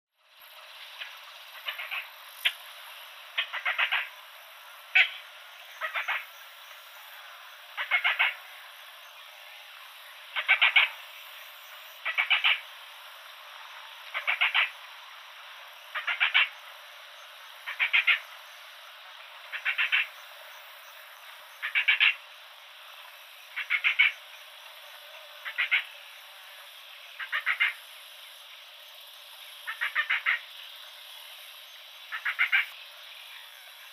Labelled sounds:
Least Bittern (Ixobrychus exilis)
- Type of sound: call
- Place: Viera Wetlands, Florida, United States
- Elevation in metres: 10
- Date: 2013-08-04 10:01
- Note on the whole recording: not seen hidden in marsh, unknown sex or age, a few other calls from different Least Bittern(s)